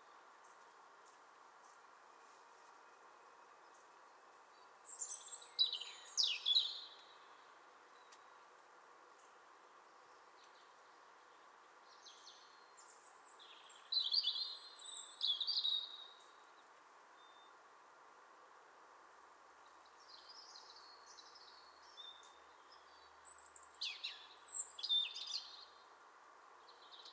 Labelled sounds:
European Robin (Erithacus rubecula)
- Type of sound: song